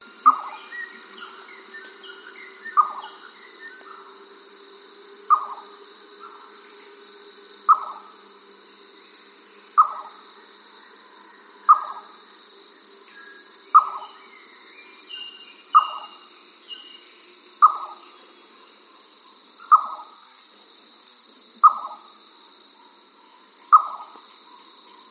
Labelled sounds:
Jerdon's Nightjar (Caprimulgus atripennis)
- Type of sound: call
- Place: Bondla Wildlife Sanctuary, North Goa, Goa, India
- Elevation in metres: 320
- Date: 2019-11-14 19:00